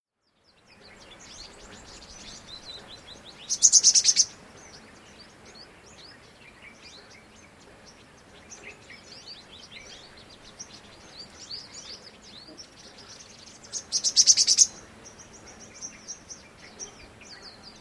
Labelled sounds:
Purple Sunbird (Cinnyris asiaticus)
- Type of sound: song
- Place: Al Batinah North Governorate, Oman
- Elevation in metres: 480
- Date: 2014-10-26 8:20